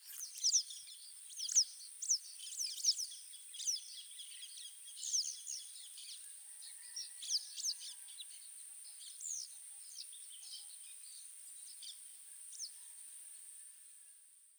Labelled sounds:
Western Yellow Wagtail (Motacilla flava)
- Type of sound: call
- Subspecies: iberiae
- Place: Diembéring (fields SW), Oussouye, Casamance, Senegal
- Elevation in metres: 10
- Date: 2017-03-06 09:30